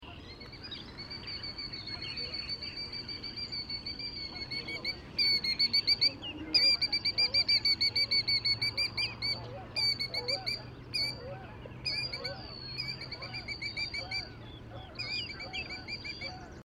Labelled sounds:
Killdeer (Charadrius vociferus)
- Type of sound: call
- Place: Pelee (near Leamington), Essex County, Ontario, Canada
- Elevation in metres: 180
- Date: 2019-05-17 12:00